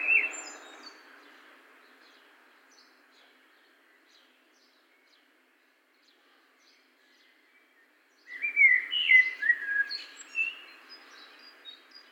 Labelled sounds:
Common Blackbird (Turdus merula)